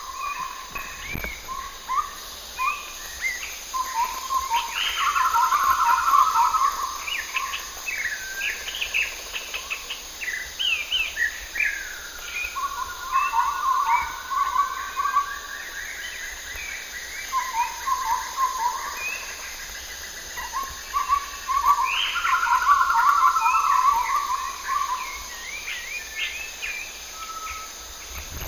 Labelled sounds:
Chestnut-rumped Babbler (Stachyris maculata)